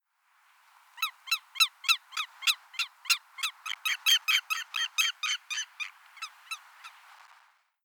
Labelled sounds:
Andean Lapwing (Vanellus resplendens)
- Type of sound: alarm call, call
- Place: Visviri, Chile
- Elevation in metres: 4100
- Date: 2019-08-02 10:00